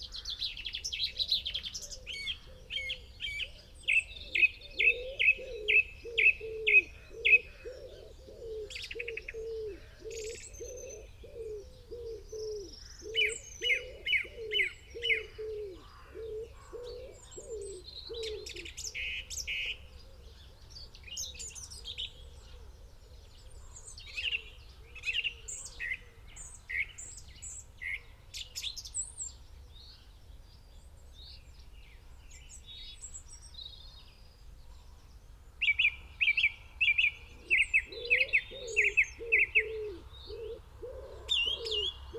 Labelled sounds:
Song Thrush (Turdus philomelos)
- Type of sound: song